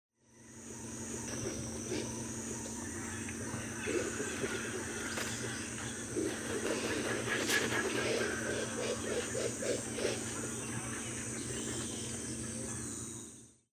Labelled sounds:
Black Vulture (Coragyps atratus)
- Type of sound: call
- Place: Orlando Wetlands, Christmas, Orange County, Florida, United States
- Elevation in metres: 0
- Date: 2013-07-07 07:20
- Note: odd grunts from a few birds in a tree